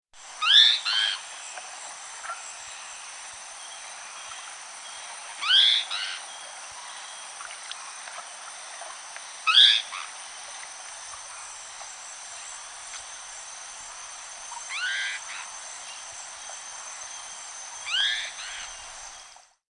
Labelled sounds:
Lesser Kiskadee (Philohydor lictor)
- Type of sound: call
- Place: Cumaceba lodge, Loreto, Peru
- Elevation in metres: 100
- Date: 2010-07-28 17:30